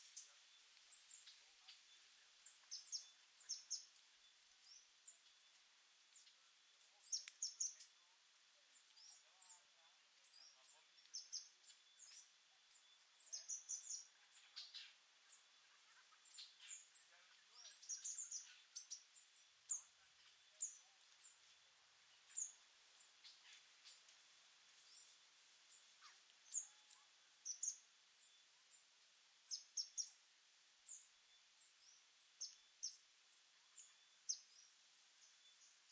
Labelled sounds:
Olive-bellied Sunbird (Cinnyris chloropygius)
- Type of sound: call